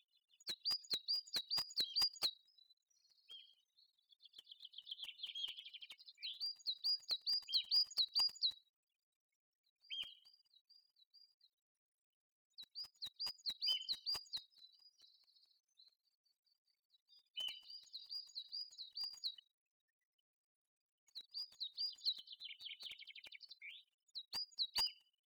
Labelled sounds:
Coal Tit (Periparus ater)
- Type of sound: song